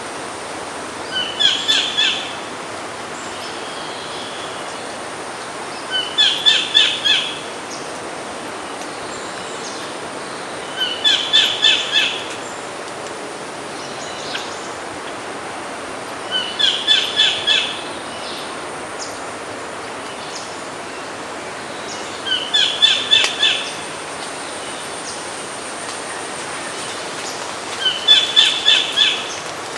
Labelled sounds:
Collared Kingfisher (Todiramphus chloris)
- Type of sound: call
- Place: Kota Kinabalu District (near Kota Kinabalu), Bahagian Pantai Barat, Sabah, Malaysia
- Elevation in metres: 10
- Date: 2022-08-06 07:30